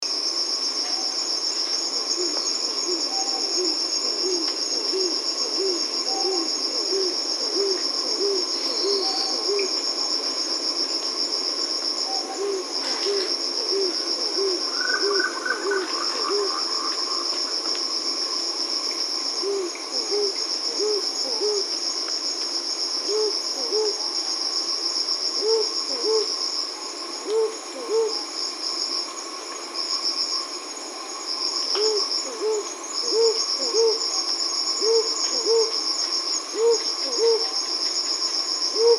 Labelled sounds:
Northern Boobook (Ninox japonica)
- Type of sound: song
- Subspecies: totogo
- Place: Ishigaki, Okinawa Prefecture, Japan
- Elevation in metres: 90
- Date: 2013-06-12 05:00
- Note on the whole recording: Calling increases in volume during this recording